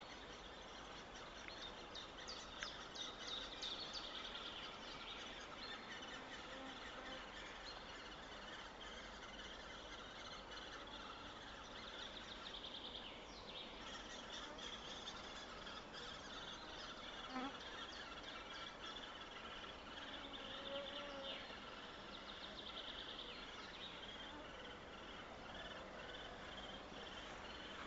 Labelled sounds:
Great Spotted Woodpecker (Dendrocopos major)
- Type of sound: call
- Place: Urzhumka, Zvenigovsky District, Mari El Republic, Russian Federation
- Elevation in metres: 60
- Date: 2013-06-01 06:00